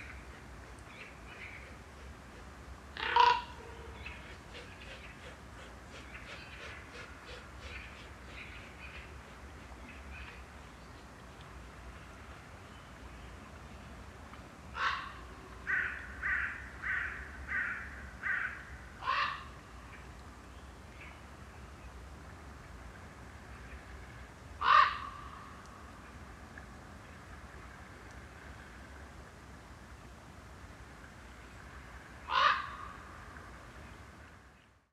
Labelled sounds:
Northern Raven (Corvus corax)
- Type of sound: flight call